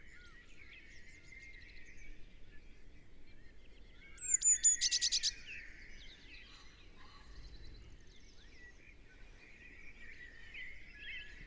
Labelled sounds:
Eurasian Blue Tit (Cyanistes caeruleus)
- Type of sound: call